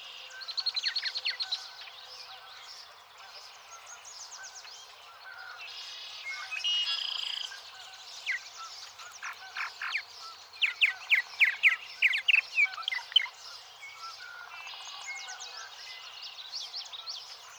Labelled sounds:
Purple Martin (Progne subis)
- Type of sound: song